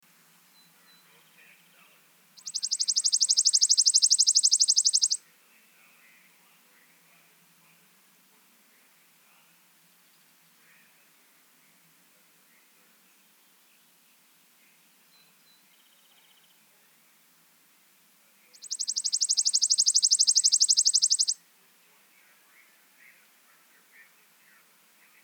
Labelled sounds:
Chipping Sparrow (Spizella passerina)
- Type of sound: song
- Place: Morton Arboretum, DuPage County, Illinois, United States
- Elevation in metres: 220
- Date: 2018-04-29 12:59